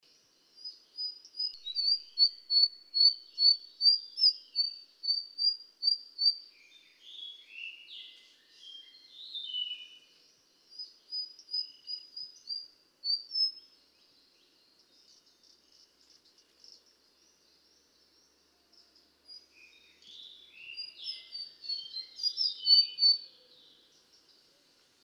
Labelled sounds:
Usambara Akalat (Sheppardia montana)
- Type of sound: song
- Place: Magamba forest reserve, Tanga, Tanzania
- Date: 2019-11-02 16:00